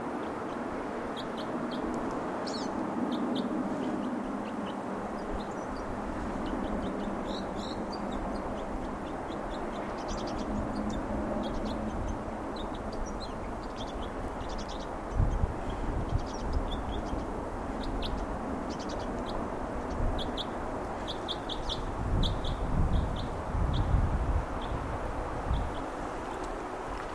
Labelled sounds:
Red Crossbill (Loxia curvirostra)
- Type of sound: call, flight call, song
- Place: Rose Canyon Campground, Mount Lemmon, Arizona, United States
- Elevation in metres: 2100
- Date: 2014-11-14 09:30
- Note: Red Crossbill singing and calling, with a Pine Siskin in the background. This bird appeared to be medium billed. Note it gives pretty good type 6 and type 4 calls; the definite flight calls at the end of the recording appear to be the standard southwestern Type 4. Trimmed but otherwise unedited recording